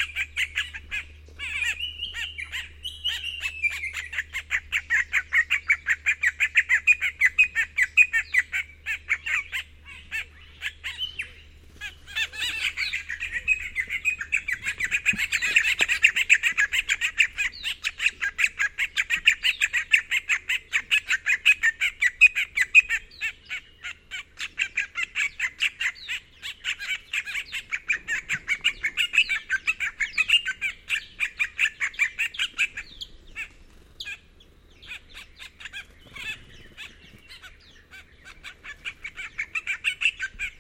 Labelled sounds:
Grand Comoro Bulbul (Hypsipetes parvirostris)
- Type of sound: call